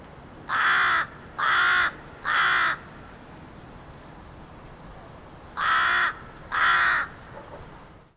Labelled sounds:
Rook (Corvus frugilegus)
- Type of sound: call
- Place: Wrocław Nadodrze (near Wrocław), Wrocław, Dolnośląskie, Poland
- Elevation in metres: 120
- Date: 2021-01-27 13:05
- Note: Comments: The same individual in XC627499 Behaviour: Bird sitting on a tree ZOOM H1n